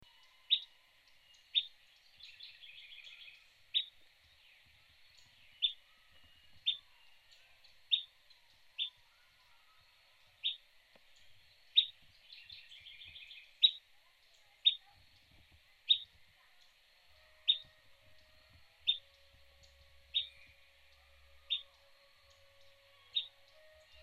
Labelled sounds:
Hammond's Flycatcher (Empidonax hammondii)
- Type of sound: call
- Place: Area Natural Protegida La Montañona, Chalatenango, El Salvador
- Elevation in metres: 1400
- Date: 2014-01-31 10:00
- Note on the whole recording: Amplified recording, indentified by Oliver Komar